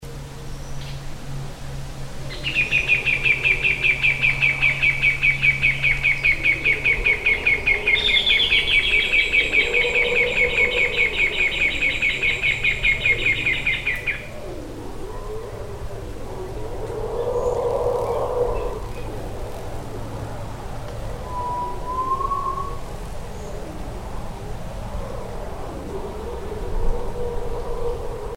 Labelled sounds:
Caribbean Hornero (Furnarius longirostris)
- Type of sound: call
- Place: Albania (Guajira), Colombia
- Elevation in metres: 400
- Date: 2005-07-12 08:00